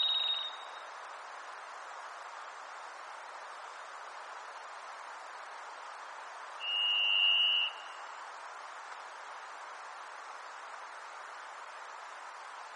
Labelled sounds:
Varied Thrush (Ixoreus naevius)
- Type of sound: song